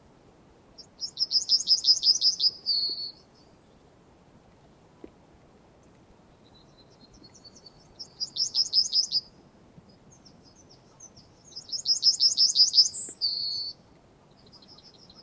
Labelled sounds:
Yellowhammer (Emberiza citrinella)
- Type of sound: song